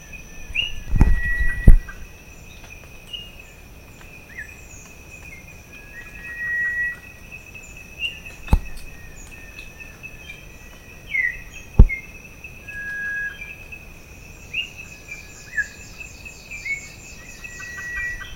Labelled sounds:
Brown Illadopsis (Illadopsis fulvescens)
- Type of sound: song
- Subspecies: gularis
- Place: Tiwai Island Wildlife Sanctuary, Sierra Leone
- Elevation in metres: 130
- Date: 2022-12-06 08:00